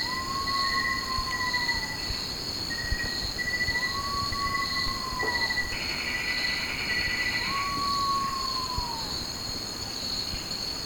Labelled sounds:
Philippine Eagle-Owl (Bubo philippensis)
- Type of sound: call